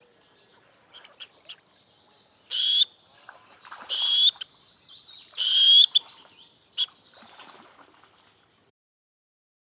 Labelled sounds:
Black-necked Grebe (Podiceps nigricollis)
- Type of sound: call
- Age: adult
- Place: Northumberland, England, United Kingdom
- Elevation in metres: 190
- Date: 1995-04-30 07:00
- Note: advertising call